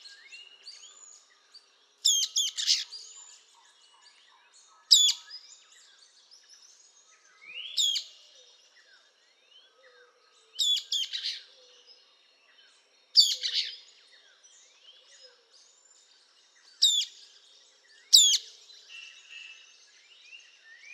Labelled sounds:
Social Flycatcher (Myiozetetes similis)